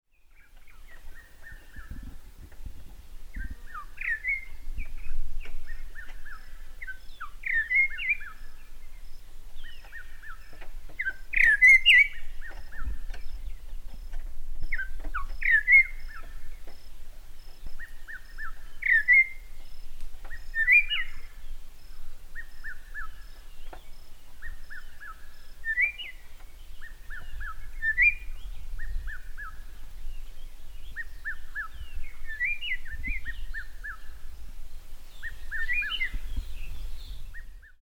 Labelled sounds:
Chorister Robin-Chat (Cossypha dichroa)
- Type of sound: song
- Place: Eweni, Champagne Castle, Drakensberg, KwaZulu-Natal, South Africa
- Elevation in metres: 1500
- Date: 2013-11-21 08:30
- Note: An adult bird singing spontaneously, and approaching me to within 5 m. On edge of well-wooded garden and natural secondary growth alongside a small stream